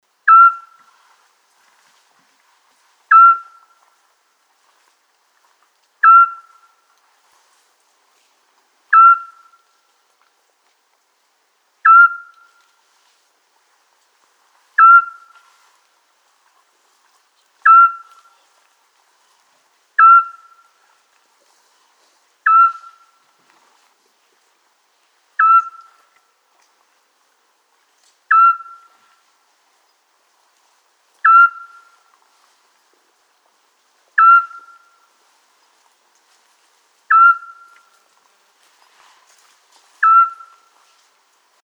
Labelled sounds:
Eurasian Scops Owl (Otus scops)
- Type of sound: song
- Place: Eprave, Namur, Belgium
- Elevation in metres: 170
- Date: 2021-05-21